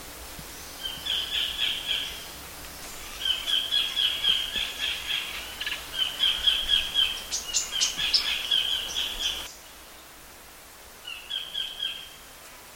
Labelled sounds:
Collared Kingfisher (Todiramphus chloris)
- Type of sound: call
- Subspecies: laubmannianus
- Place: Mantanani Resort, Pulau Mantanani Besar, Sabah, Borneo, Malaysia
- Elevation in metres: 20
- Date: 2013-08-27 07:30